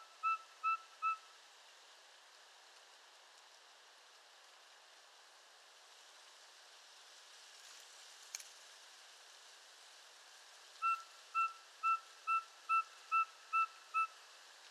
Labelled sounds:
Colima Pygmy Owl (Glaucidium palmarum)
- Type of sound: song